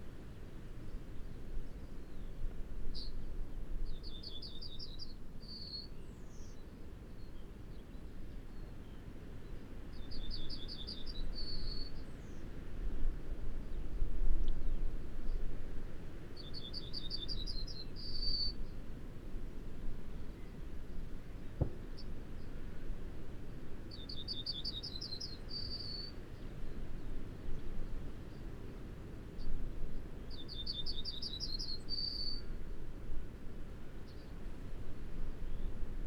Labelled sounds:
Yellowhammer (Emberiza citrinella)